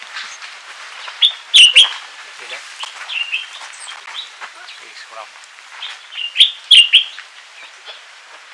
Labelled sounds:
Common Bulbul (Pycnonotus barbatus)
- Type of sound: song
- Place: Sindia (near Ndayane), M'bour, Région de Thiès, Senegal
- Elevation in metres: 30
- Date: 2023-01-30 11:00